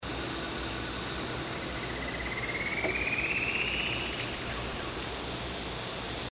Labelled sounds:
Striped Woodcreeper (Xiphorhynchus obsoletus)
- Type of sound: song
- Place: rio Madeira, Porto Velho, Rondônia, Brazil
- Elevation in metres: 120
- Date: 2011-03-01 18:00
- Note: Near of Abunã District, bank right Madeira River